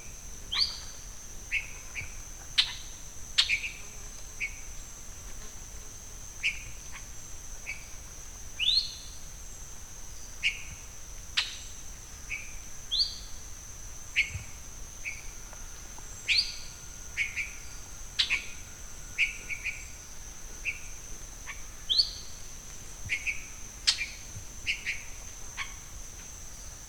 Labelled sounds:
Epaulet Oriole (Icterus cayanensis)
- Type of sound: song